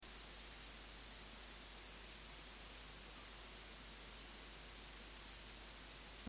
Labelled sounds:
Eurasian Bittern (Botaurus stellaris)
- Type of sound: call, flight call
- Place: Goeree-Overflakkee (near Ooltgensplaat), Goeree-Overflakkee, Zuid-Holland, Netherlands
- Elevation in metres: 0
- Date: 2019-08-22 00:51